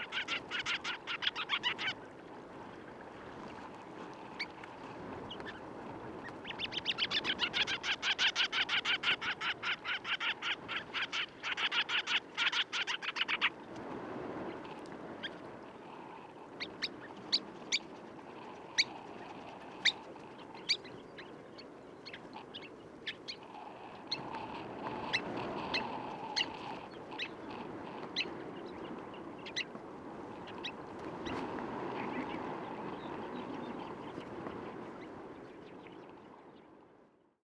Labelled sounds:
Sanderling (Calidris alba)
- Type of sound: song